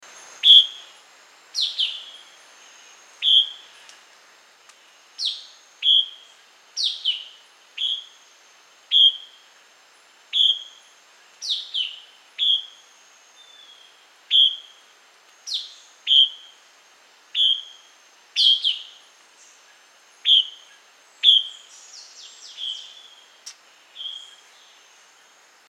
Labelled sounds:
White-breasted Wood Wren (Henicorhina leucosticta)
- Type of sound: call
- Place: Quebrada González, Parque Nacional Braulio Carrillo, trail to river below office, Costa Rica
- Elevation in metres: 420
- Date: 2016-12-04 07:45